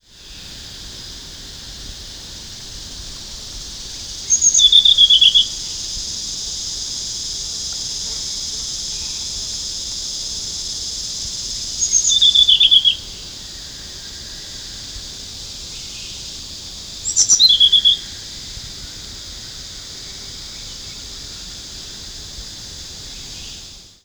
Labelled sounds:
Blue-throated Blue Flycatcher (Cyornis rubeculoides)
- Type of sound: song
- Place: Doi Inthanon National Park, KM 13, Thailand
- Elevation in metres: 550
- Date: 1991-03-24